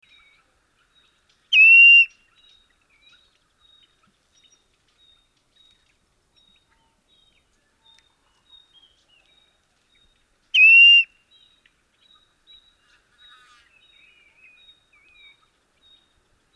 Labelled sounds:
Blue-naped Mousebird (Urocolius macrourus)
- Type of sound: call
- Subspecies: abyssinicus
- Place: Awash National Park, Ethiopia
- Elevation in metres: 1000
- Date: 2014-12-24 09:00
- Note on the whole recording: calls from the same flock as in XC276707